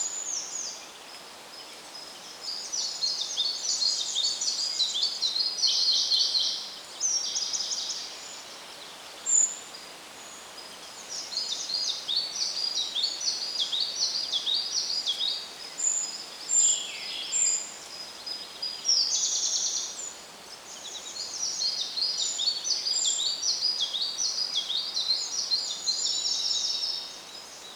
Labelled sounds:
Common Chiffchaff (Phylloscopus collybita)
- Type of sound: song